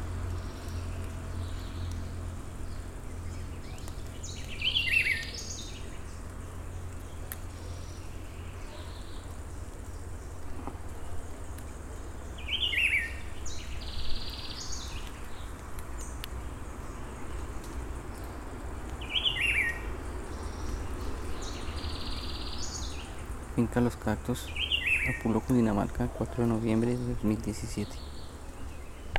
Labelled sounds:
Rufous-browed Peppershrike (Cyclarhis gujanensis)
- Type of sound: song